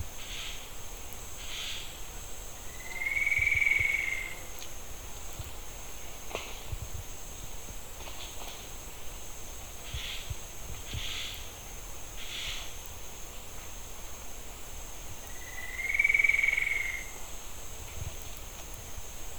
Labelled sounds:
Spot-backed Antwren (Herpsilochmus dorsimaculatus)